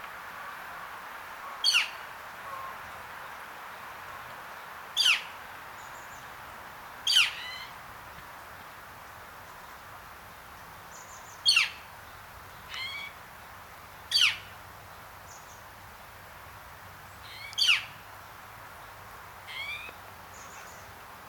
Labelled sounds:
Northern Flicker (Colaptes auratus)
- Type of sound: call